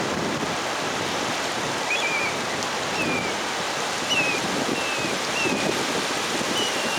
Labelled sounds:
Grey Plover (Pluvialis squatarola)
- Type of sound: flight call
- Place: Akshi, Raigad, Maharashtra, India
- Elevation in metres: 10
- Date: 2014-03-23 11:30